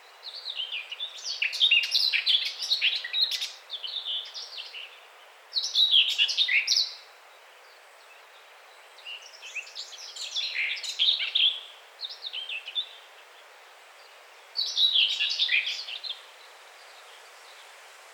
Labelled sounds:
Common Whitethroat (Curruca communis)
- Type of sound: song